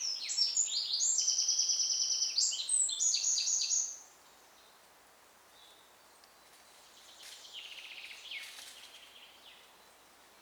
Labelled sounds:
Eurasian Wren (Troglodytes troglodytes)
- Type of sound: song